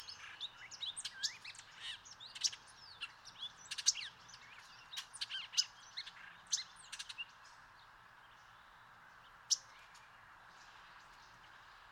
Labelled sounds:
Hooded Oriole (Icterus cucullatus)
- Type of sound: subsong
- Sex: male
- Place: Lomas de Bezares Miguel Hidalgo Mexico city, Mexico
- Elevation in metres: 2500
- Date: 2021-01-26 09:30